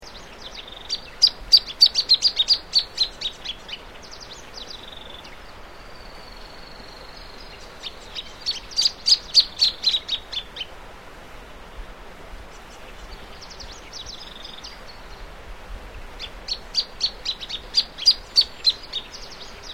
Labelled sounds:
Spot-breasted Thornbird (Phacellodomus maculipectus)
- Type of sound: song
- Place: Río Alizos, Tariquia, Tarija, Bolivia
- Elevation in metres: 2600
- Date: 1992-10-15 6:40
- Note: Duetting pair on and around the nest. Others in the background